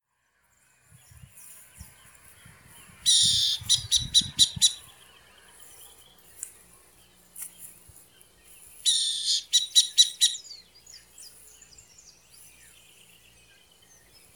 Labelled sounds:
Burrowing Owl (Athene cunicularia)
- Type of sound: alarm call
- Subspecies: cunicularia
- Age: adult
- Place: Complejo Der Wald, departamento San Pedro, Misiones, Argentina
- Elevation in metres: 550
- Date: 2022-11-20 19:00